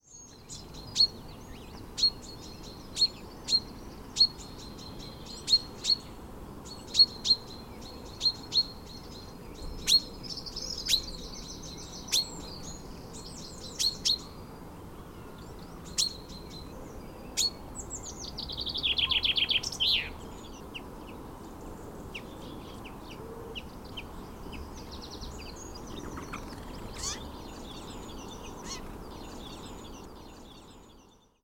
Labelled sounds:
Common Chaffinch (Fringilla coelebs)
- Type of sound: call
- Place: Helen's Bay, Ards and North Down, Northern Ireland, United Kingdom
- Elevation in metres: 60
- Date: 2022-03-06 07:30
- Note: Three typical sounds from Chaffinches and then, at the end, a Brambling (all birds were recorded in the same willow tree). The opening calls are 'twink' (or 'chink' or 'pink') and are on the clip's first 17 seconds. Next is a single song-burst (0:18). The remaining calls are the soft 'choop' [a phonetic alternative rendition is 'tupe'] flight-note and can be heard from 0:19. A Brambling arrives at 0:26 (flight notes somewhat resemble tooth-sucking) and then it delivers the typical nasal 'nay' at just before the 27th second (0:26) and again - as it flies on - at 0:28